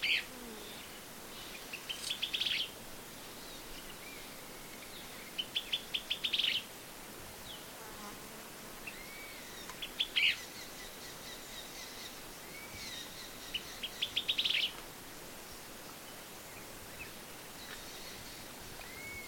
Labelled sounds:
Belted Flycatcher (Xenotriccus callizonus)
- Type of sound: (approximate) song
- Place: Reserva Biologica Opalaca, above the small town of San Juan in dpto. of Intibucá, Honduras
- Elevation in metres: 2000
- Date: 2005-03-21 10:00